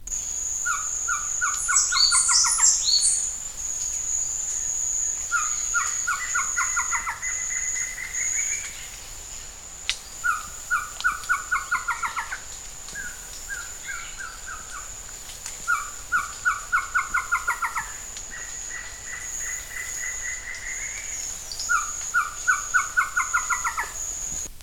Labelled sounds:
Blackish-grey Antshrike (Thamnophilus nigrocinereus)
- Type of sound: song
- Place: Junglaven area, Amazonas, Venezuela
- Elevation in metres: 100
- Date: 1993-11-01
- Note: ID certainty 100%. (Archiv. tape 5 side B track 59 seq. A)